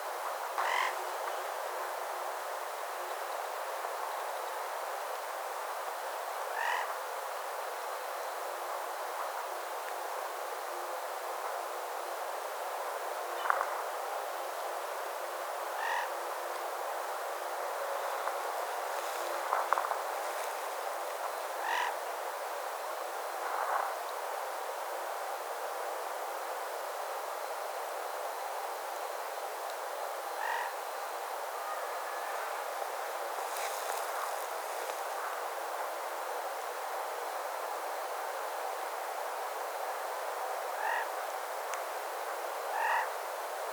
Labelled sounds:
Spotted Nutcracker (Nucifraga caryocatactes)
- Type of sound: song
- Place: Rechka Mishiha village at Baikal Ringing Station, Tankhoy, Irkutsk, Russian Federation
- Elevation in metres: 461
- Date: 2018-05-26 14:38